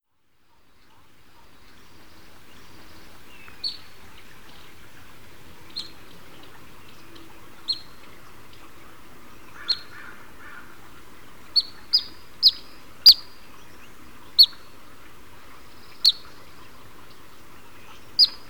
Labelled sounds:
Black Phoebe (Sayornis nigricans)
- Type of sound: call
- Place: Atascadero, California, Cerro Alto Campground, United States
- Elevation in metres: 311
- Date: 1998-03-14